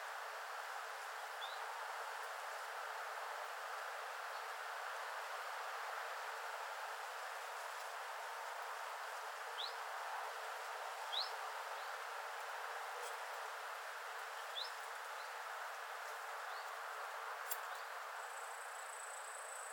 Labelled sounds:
Common Chiffchaff (Phylloscopus collybita)
- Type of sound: call